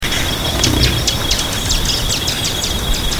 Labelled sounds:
Swallow-tailed Hummingbird (Eupetomena macroura)
- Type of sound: call
- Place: Viçosa, Minas Gerais, Brazil
- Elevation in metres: 800
- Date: 2011-05-31 08:00